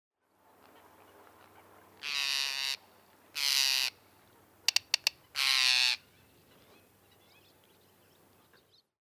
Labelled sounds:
Forster's Tern (Sterna forsteri)
- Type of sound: flight call
- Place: Cheyenne Bottoms, Barton County, Kansas, United States
- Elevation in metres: 550
- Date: 2015-05-24 14:15
- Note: aggressive calls, ID'd by calls it came out of nowhere and dove at me as I was walking dirt road in refuge, then it quickly disappeared